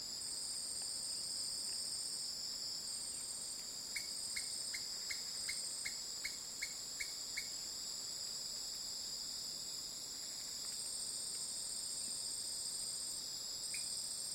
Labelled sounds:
Helmeted Pygmy Tyrant (Lophotriccus galeatus)
- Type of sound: song
- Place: Saul, St Laurent Du Maroni, French Guiana
- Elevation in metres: 210
- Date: 2012-09-14 14:19
- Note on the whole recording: Distance to mic. 4m. Near eye level in dense vine forest near mirador on Sentier Monts La Fumee